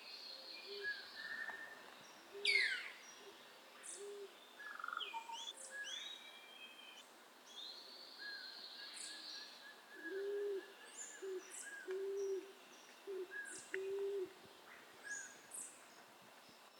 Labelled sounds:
Scaled Pigeon (Patagioenas speciosa)
- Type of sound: song